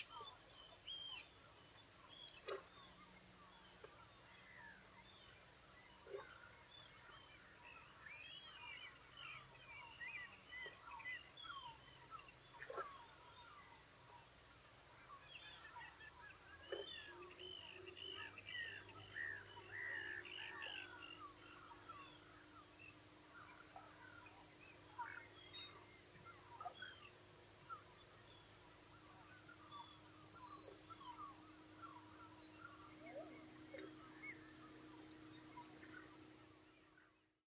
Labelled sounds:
Black Guillemot (Cepphus grylle)
- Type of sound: call